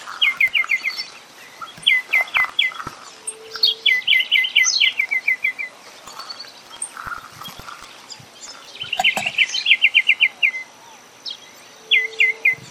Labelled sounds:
White-winged Becard (Pachyramphus polychopterus)
- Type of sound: song
- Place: Sítio Pau Preto, Potengi-CE, Ceará, Brazil
- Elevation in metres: 550
- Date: 2019-01-05 5:50